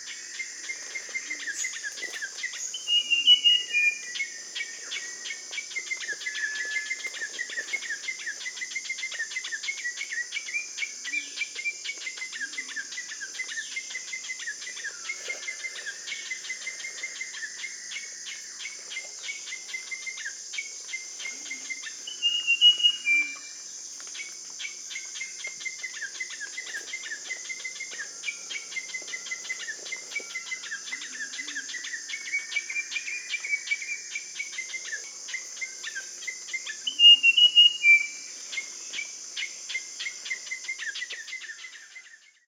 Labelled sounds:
Northern Fantail (Rhipidura rufiventris)